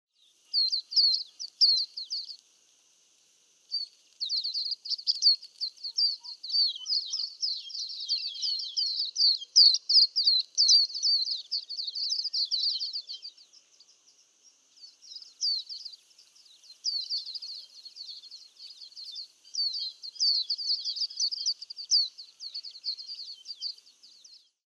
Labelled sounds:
Abyssinian White-eye (Zosterops abyssinicus)
- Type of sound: call
- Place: Lake Awassa, Ethiopia
- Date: 2015-12-17 9:00